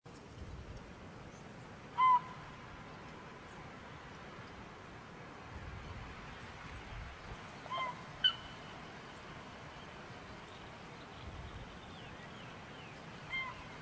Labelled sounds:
Black-legged Seriema (Chunga burmeisteri)
- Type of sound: call, song
- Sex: male
- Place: Astica, Valle Fértil, San Juan, Argentina
- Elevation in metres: 700
- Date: 1999-01-10 13:00
- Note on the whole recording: Calls of a pair of seriemas. First one bird only, then calls and duets of a pair. Arid Monte scrub at the foot of the sierra del Valle Fértil. Recorded from a parked car